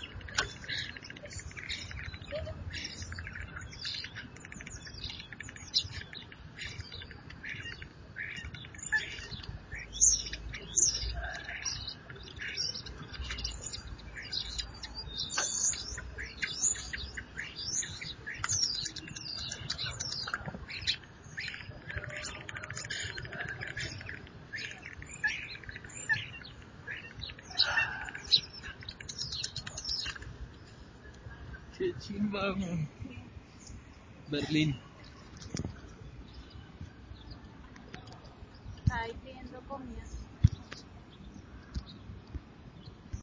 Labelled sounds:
Common Starling (Sturnus vulgaris)
- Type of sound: song